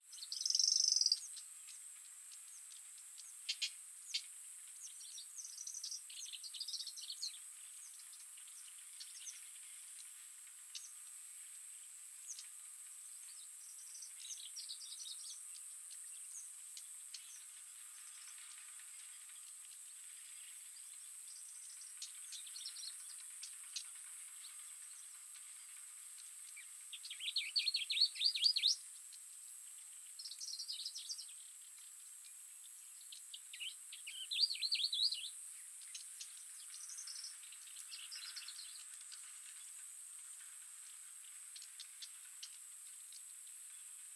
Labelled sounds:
Pallas's Grasshopper Warbler (Helopsaltes certhiola)
- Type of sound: call, subsong
- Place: Ograbraj (near Hobdipur RV), Andaman and Nicobar Islands, India
- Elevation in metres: 0
- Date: 2022-12-14 11:30